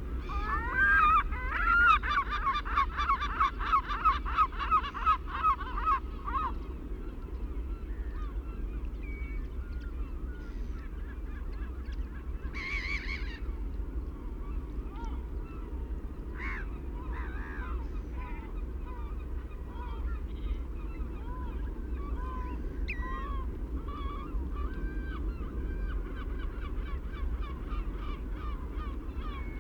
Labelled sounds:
Black-headed Gull (Chroicocephalus ridibundus)